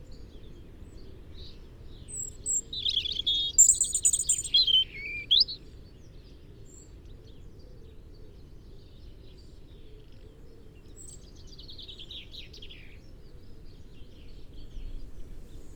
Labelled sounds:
European Robin (Erithacus rubecula)
- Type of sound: song
- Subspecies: melophilus
- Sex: male
- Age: adult
- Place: Ryedale District, (near Helperthorpe), North Yorkshire, England, United Kingdom
- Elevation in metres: 80
- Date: 2020-03-10 05:29
- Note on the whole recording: Robin song ... parabolic dpa 4060s to MixPre3 ... not filtered ... background noise